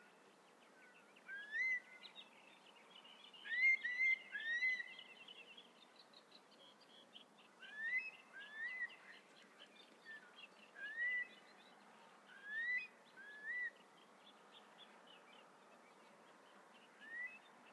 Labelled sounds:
Eurasian Curlew (Numenius arquata)
- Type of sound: call